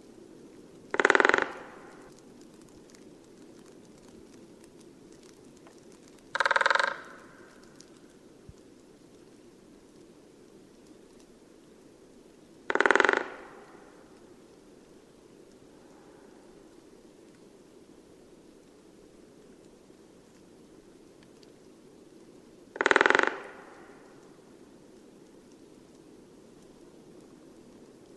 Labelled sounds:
Great Spotted Woodpecker (Dendrocopos major)
- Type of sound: drumming